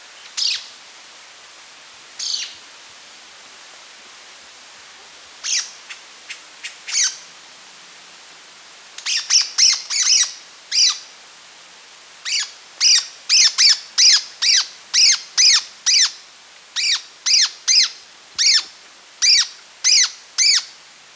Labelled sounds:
Black-capped Foliage-gleaner (Philydor atricapillus)